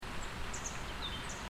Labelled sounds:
Grey Wagtail (Motacilla cinerea)
- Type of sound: flight call
- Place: Metropolitan Borough of Stockport (near Marple), Greater Manchester, England, United Kingdom
- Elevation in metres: 130
- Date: 2022-11-16 10:30
- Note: Flight calls from bird along canal; Robin in background